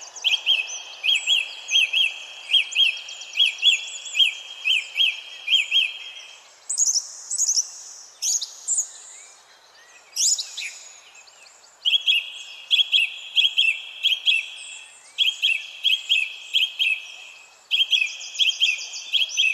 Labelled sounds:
Song Thrush (Turdus philomelos)
- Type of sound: song